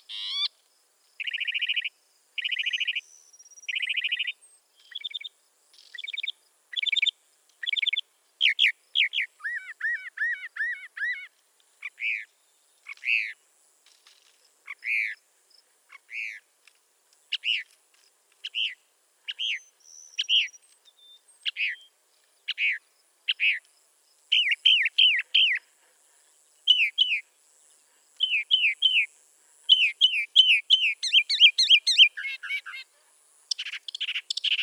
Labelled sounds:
Northern Mockingbird (Mimus polyglottos)
- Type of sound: song